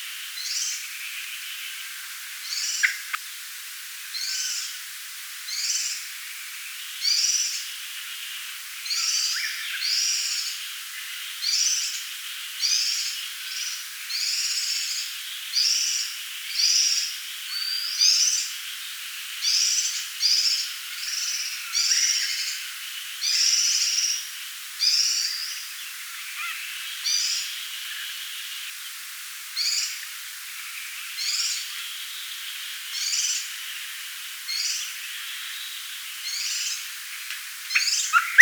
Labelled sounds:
Southern Yellow White-eye (Zosterops anderssoni)
- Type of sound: call
- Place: Dibililo camp, Mafwemiro forest, Mpwapwa, Dodoma Region, Tanzania
- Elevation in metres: 1972
- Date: 2019-06-10 18:05